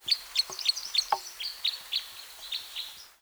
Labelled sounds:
Red Crossbill (Loxia curvirostra)
- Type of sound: flight call
- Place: Koitjärve, Kuusalu Parish, Harju maakond, Estonia
- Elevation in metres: 80
- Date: 2021-03-29 07:30